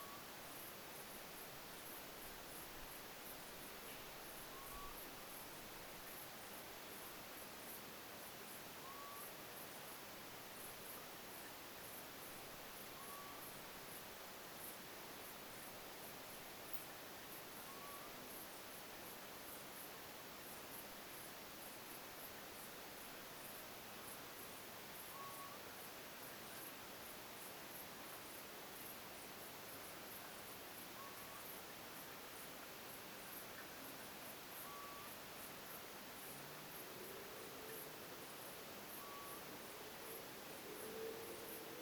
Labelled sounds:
Little Owl (Athene noctua)
- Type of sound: call